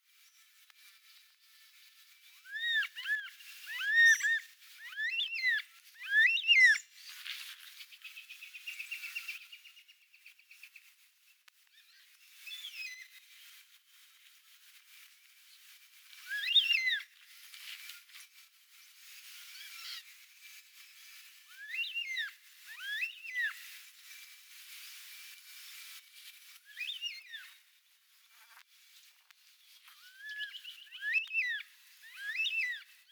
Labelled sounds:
Carnaby's Black Cockatoo (Zanda latirostris)
- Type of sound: call